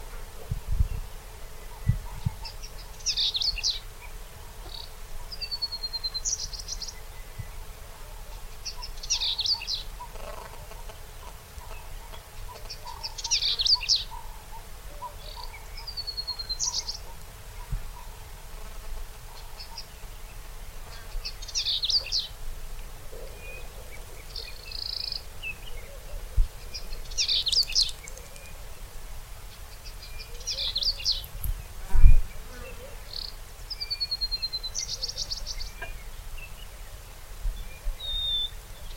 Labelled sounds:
Purple Indigobird (Vidua purpurascens)
- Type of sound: song
- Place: Zaagkuildrift, Limpopo, South Africa
- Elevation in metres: 1000
- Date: 2014-04-26 13:50